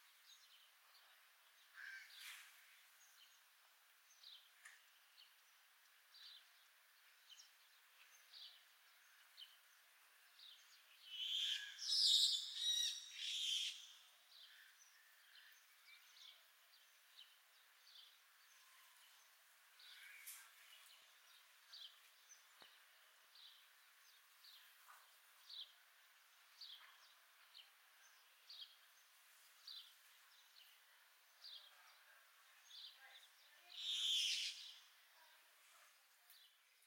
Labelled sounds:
Senegal Parrot (Poicephalus senegalus)
- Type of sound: call